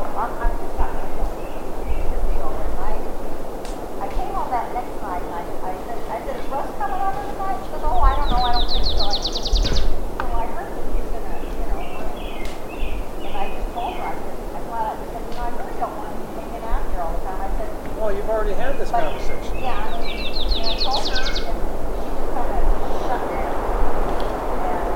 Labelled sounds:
Grace's Warbler (Setophaga graciae)
- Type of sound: song